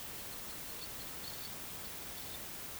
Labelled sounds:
Grey Partridge (Perdix perdix)
- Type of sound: call, flight call, nocturnal flight call
- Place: Arrondissement de Saumur (near Antoigné), Maine-et-Loire, Pays de la Loire, France
- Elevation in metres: 50
- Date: 2023-09-15 20:59
- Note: ID ?